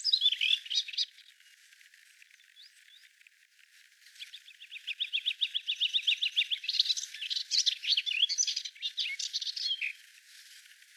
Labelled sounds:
Melodious Warbler (Hippolais polyglotta)
- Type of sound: song